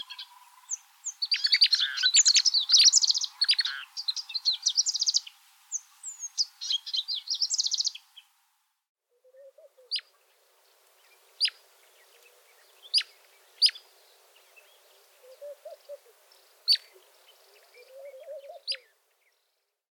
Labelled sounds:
Little Bee-eater (Merops pusillus)
- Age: adult
- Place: City of Matlosana, Southern DC, North West, South Africa
- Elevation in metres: 1400
- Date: 2020-09-09 16:00
- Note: Two birds interacting, followed by single call. Calling from scattered bushes/fence in degraded mine area